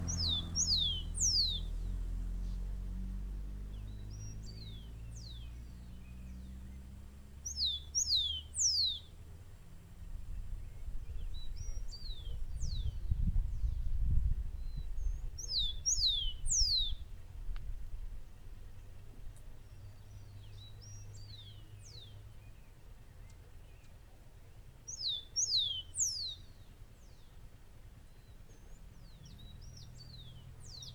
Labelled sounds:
Rufous-collared Sparrow (Zonotrichia capensis)
- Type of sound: song
- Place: Guarne, Antioquia, Colombia
- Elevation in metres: 2400
- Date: 2013-11-11 08:42
- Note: Bird posted on a cable